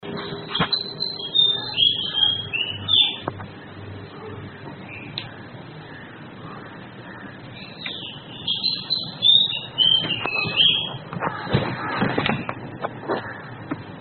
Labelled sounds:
White-spotted Fantail (Rhipidura albogularis)
- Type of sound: song
- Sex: male
- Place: Thane, Maharashtra, India
- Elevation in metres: 10
- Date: 2013-06-01 05:30